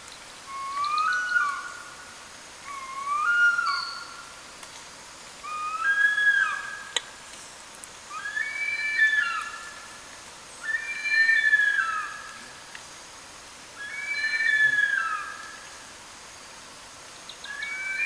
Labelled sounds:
Harpy Eagle (Harpia harpyja)
- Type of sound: call